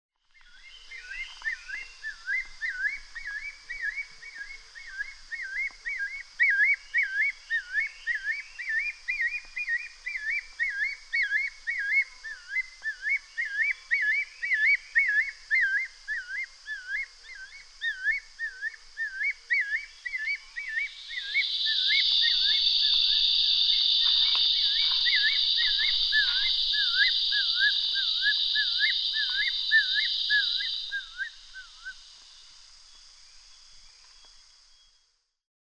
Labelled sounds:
Crowned Eagle (Stephanoaetus coronatus)
- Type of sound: song
- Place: Atewa Range, Sagyimase, Ghana
- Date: 2022-03-11 11:30
- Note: Bird in flight